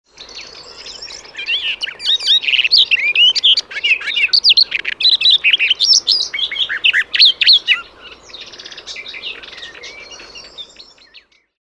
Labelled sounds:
Barred Warbler (Curruca nisoria)
- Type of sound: flight call, song
- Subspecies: nisoria
- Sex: male
- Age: adult
- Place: Gmina Wschowa (near Wschowa), wschowski, Lubuskie, Poland
- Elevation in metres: 100
- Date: 2021-05-23 21:00
- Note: Flight song with wing beats